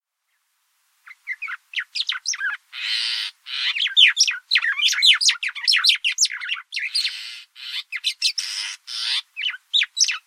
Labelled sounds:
White-browed Sparrow-Weaver (Plocepasser mahali)
- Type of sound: song
- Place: Mountain Zebra Park, Cradock, Eastern Cape, South Africa
- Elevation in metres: 1100
- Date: 2017-09-12 12:10
- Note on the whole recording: Two birds singing near the nests